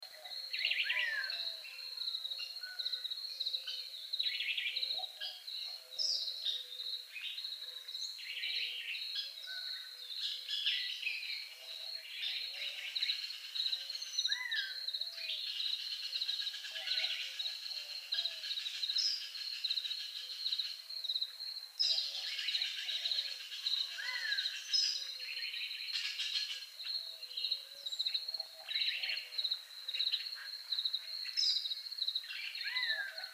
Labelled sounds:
Crissal Thrasher (Toxostoma crissale)
- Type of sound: call
- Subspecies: coloradense
- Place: Zona de Restauración Laguna Grande, Baja California, Mexico
- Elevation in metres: 10
- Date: 2021-05-15 05:37